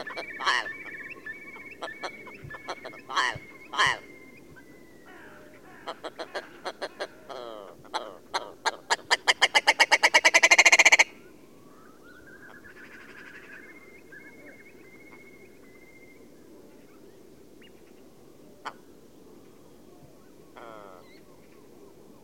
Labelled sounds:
Willow Ptarmigan (Lagopus lagopus)
- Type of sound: song